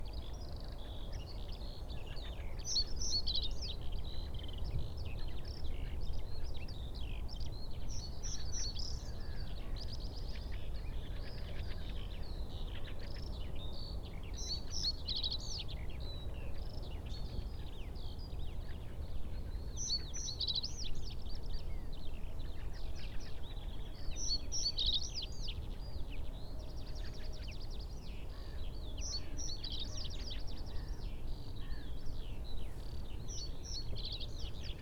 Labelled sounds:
Common Reed Bunting (Emberiza schoeniclus)
- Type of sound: song
- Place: Ryedale District (near West Heslerton), North Yorkshire, England, United Kingdom
- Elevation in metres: 170
- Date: 2017-03-11 08:23
- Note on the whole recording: Reed bunting song ... not filtered ... parabolic ... background noise